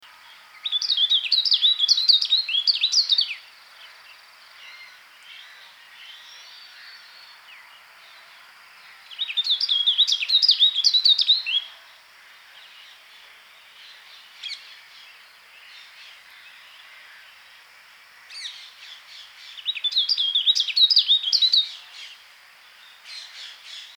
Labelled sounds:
Rufous-vented Grass Babbler (Laticilla burnesii)
- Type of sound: song
- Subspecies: burnesii
- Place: Harike wetlands, Talwandi Nepalan, Ferozepur, Punjab, India
- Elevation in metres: 220
- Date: 2016-01-14 11:11